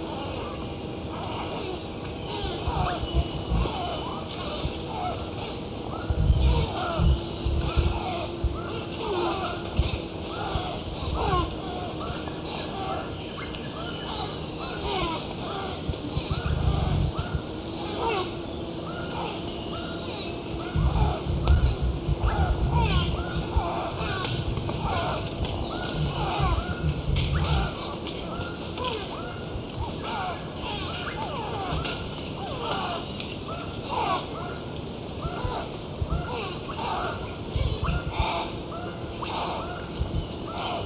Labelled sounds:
Russet-backed Oropendola (Psarocolius angustifrons)
- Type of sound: call